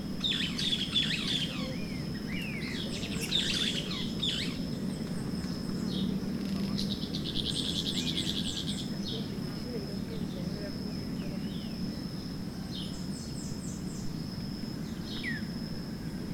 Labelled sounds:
Boat-billed Flycatcher (Megarynchus pitangua)